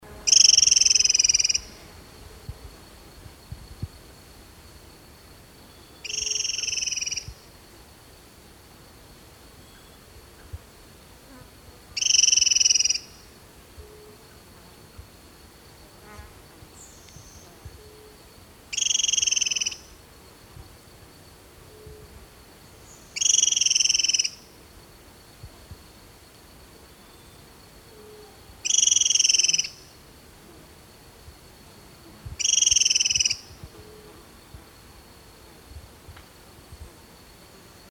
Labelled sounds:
Brown-rumped Tapaculo (Scytalopus latebricola)
- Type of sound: call
- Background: Geotrygon linearis (song), Pyrrhomyias cinnamomea (call)
- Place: Magdalena: San Lorenzo ridge, Sierra Nevada de Santa Marta, Colombia
- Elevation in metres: 1950
- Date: 2007-02-13 09:40
- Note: Humid forest. Krabbe (2008) cut 9. Tape reference: B 589-601